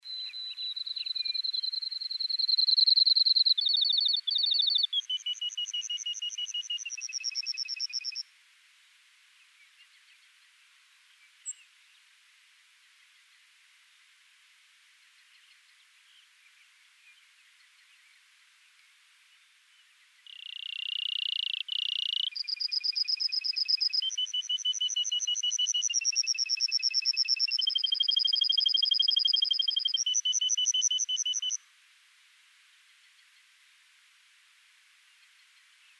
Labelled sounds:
Brewer's Sparrow (Spizella breweri)
- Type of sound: call, song
- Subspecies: taverneri
- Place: Jasper National Park, Division No. 15, Alberta, Canada
- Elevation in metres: 2200
- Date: 2014-06-11 11:05
- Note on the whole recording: Individual No 3, 7th recording; loudest (best) calls yet are after 0:57